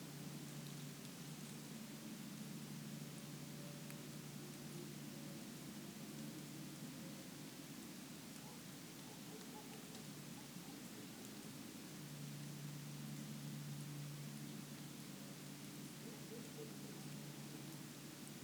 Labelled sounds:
Tawny Owl (Strix aluco)
- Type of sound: song